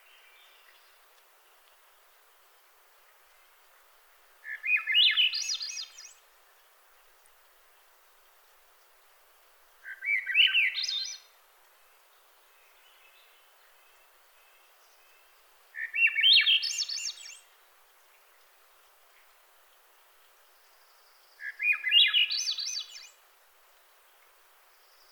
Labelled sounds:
Swainson's Thrush (Catharus ustulatus)
- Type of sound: song